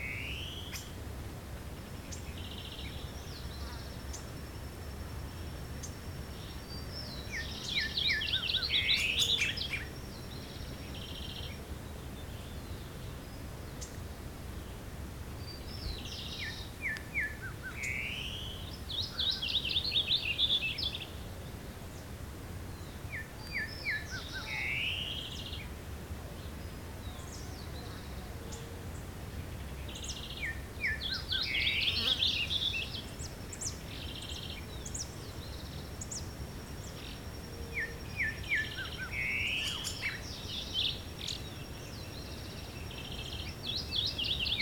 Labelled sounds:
Southern Yellowthroat (Geothlypis velata)
- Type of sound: song